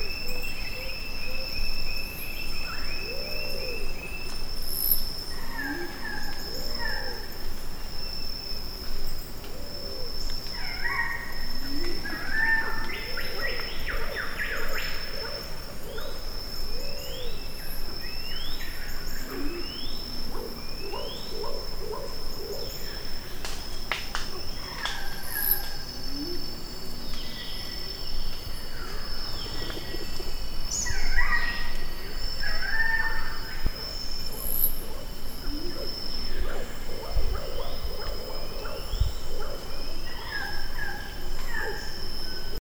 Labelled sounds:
Melanesian Megapode (Megapodius eremita)